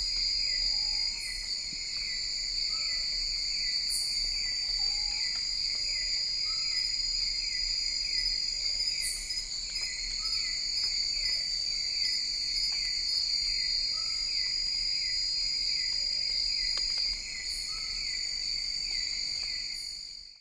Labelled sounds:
Sunda Frogmouth (Batrachostomus cornutus)
- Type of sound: song